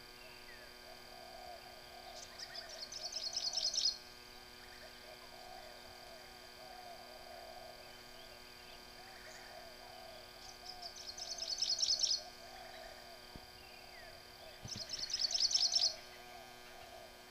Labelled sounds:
Grey-breasted Prinia (Prinia hodgsonii)